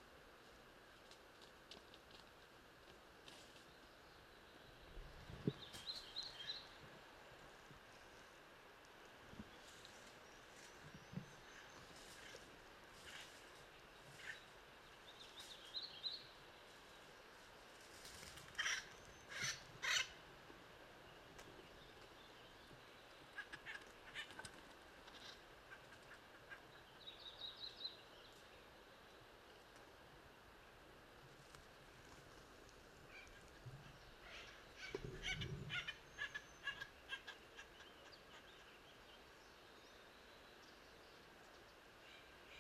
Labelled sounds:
Acorn Woodpecker (Melanerpes formicivorus)